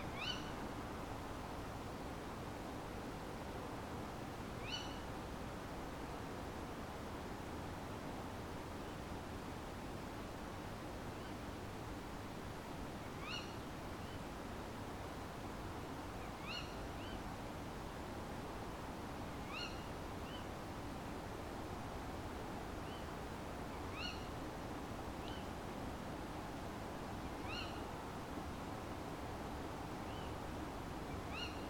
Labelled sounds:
Tawny Owl (Strix aluco)
- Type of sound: call